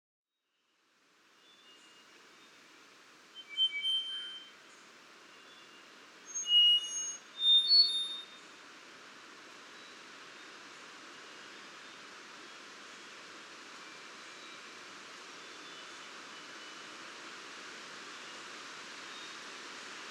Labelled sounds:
Black-faced Solitaire (Myadestes melanops)
- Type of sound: song
- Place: Finca Lerida, Panama
- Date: 2015-03-04 08:00